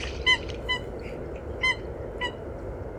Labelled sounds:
Eurasian Coot (Fulica atra)
- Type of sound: alarm call, call
- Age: adult
- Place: La Garde, Var, Provence-Alpes-Côte d'Azur, France
- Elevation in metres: 20
- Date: 2021-04-20 07:20